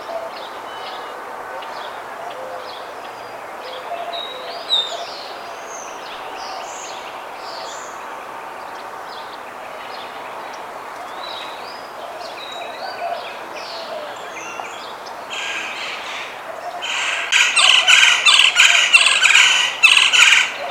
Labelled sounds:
Gila Woodpecker (Melanerpes uropygialis)
- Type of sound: call